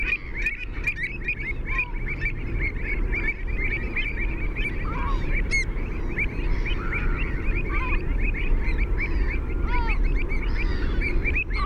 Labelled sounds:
Pied Avocet (Recurvirostra avosetta)
- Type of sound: call
- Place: Suffolk Coastal District (near Gedgrave), Suffolk, England, United Kingdom
- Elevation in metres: 0
- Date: 2000-04-25